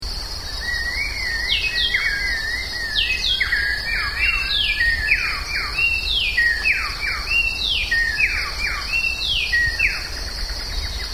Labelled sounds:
Moustached Wren (Pheugopedius genibarbis)
- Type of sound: Song
- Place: Las Gamas, Noel Kempff Mercado NP, Santa Cruz, Bolivia
- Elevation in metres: 500
- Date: 1993-04-20 6:10